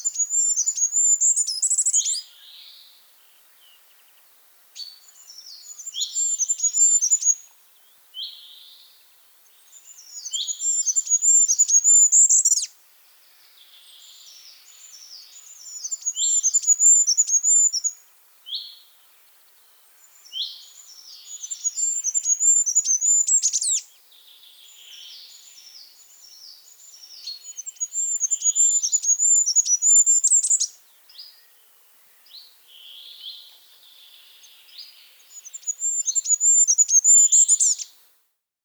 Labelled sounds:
Goldcrest (Regulus regulus)
- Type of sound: song